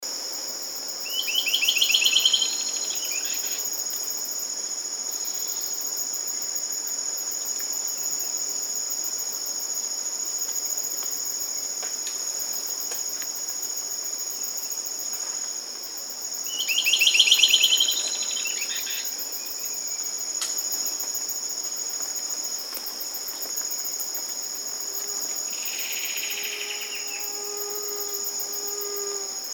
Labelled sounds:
Bicolored Antbird (Gymnopithys bicolor)
- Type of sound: song
- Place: Distrito Metropolitano de Quito, Pichincha, Ecuador
- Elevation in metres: 1500
- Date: 2012-12-29 14:30
- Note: At antswarm